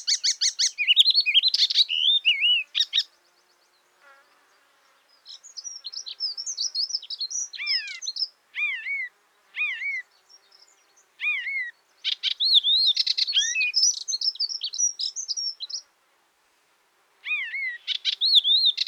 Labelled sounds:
Icterine Warbler (Hippolais icterina)
- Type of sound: song